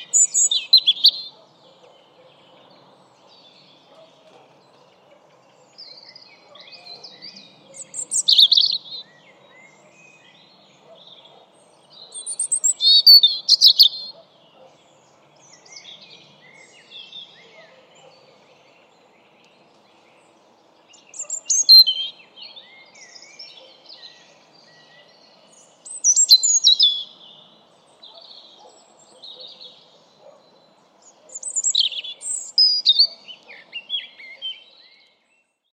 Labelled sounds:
European Robin (Erithacus rubecula)
- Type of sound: song